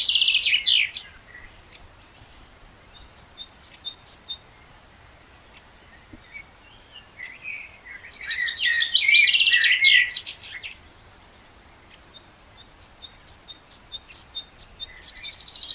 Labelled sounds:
Common Blackbird (Turdus merula)
- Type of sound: song